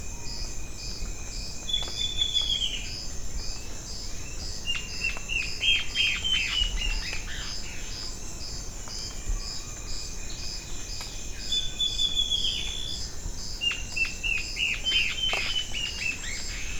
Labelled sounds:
Southern Chestnut-tailed Antbird (Sciaphylax hemimelaena)
- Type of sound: song
- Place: CICRA, PE, Peru
- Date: 2007-12-08 06:03
- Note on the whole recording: track T1652. Habitat: Terra firme. Weather: Warm, overcast, windy. Perch height: 2m. Distance to observer: 5m. Id-ed by: Voice. Sex of main vocalizer: M. Number vocalizing: 1